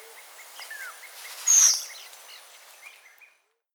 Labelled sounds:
Greenish Elaenia (Myiopagis viridicata)
- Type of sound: call
- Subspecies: pallens
- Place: Mana Dulce, Cundinamarca, Colombia
- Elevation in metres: 380
- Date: 2020-03-04 09:30